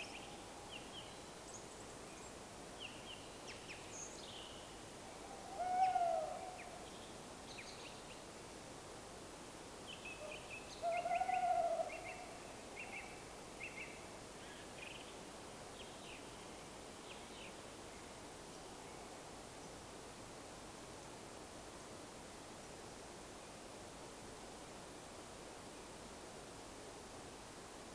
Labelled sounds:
Tawny Owl (Strix aluco)
- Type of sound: song